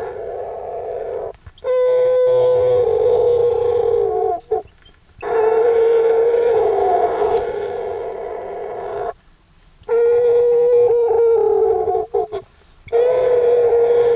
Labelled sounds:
Magenta Petrel (Pterodroma magentae)
- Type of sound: duet